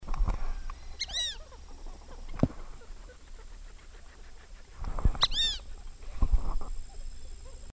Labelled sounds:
Fulvous Whistling Duck (Dendrocygna bicolor)
- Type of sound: song
- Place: Arrocera Carlen (Colonia Teresa), San Javier, Santa Fe, Argentina
- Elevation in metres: 70
- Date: 2010-03-23 09:00